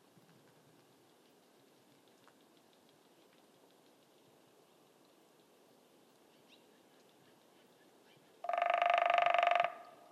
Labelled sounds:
Arizona Woodpecker (Leuconotopicus arizonae)
- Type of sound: drumming